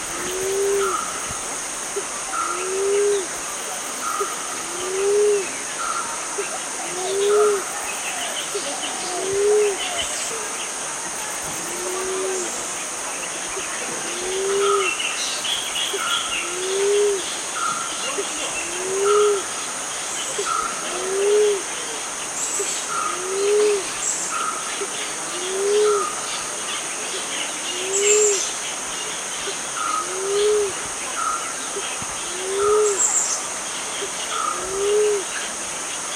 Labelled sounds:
Common Emerald Dove (Chalcophaps indica)
- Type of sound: song
- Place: Kudawa, Sinharaja, Sri Lanka
- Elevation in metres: 300
- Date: 2007-03-09 17:30
- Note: One 5 m up in secondary vegetation near Kudawa bridge